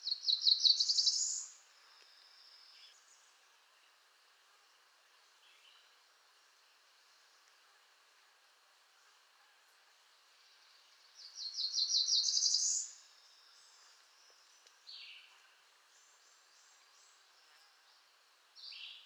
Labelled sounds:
Cerulean Warbler (Setophaga cerulea)
- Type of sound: song